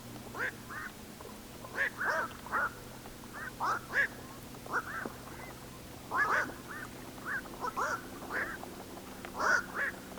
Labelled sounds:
Black-crowned Night Heron (Nycticorax nycticorax)
- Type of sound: nocturnal flight call